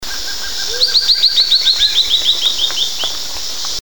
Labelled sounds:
Scaly-throated Leaftosser (Sclerurus guatemalensis)
- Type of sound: song
- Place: Esmeraldas: Cerro Mutile, San Mateo 90 m, Ecuador
- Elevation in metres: 90
- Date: 2019-04-15 06:35